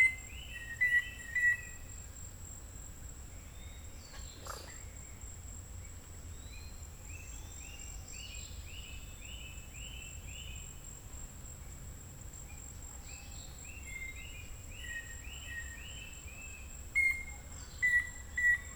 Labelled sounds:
Black-faced Antthrush (Formicarius analis)
- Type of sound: song